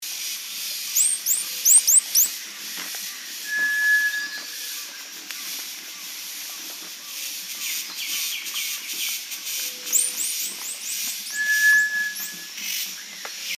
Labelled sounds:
Rufous-breasted Hermit (Glaucis hirsutus)
- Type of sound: call
- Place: Oceania, Madre de Dios, Peru
- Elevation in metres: 250
- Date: 2009-10-30 13:00
- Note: calls from a bird hovering in front of the recordist